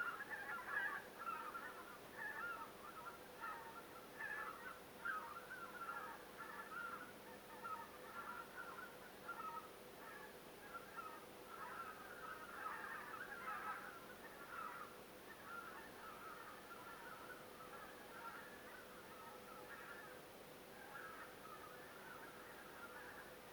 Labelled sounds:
Greater White-fronted Goose (Anser albifrons)